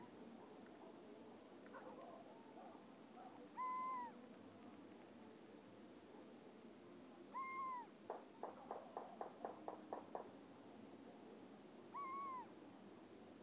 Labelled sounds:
Little Owl (Athene noctua)
- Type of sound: song
- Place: Bessaparski Hills, Pazardzhik, Bulgaria
- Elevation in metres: 270
- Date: 2022-05-06 21:07
- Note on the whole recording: Location on the map where the recorder was. The bird was pretty far southeast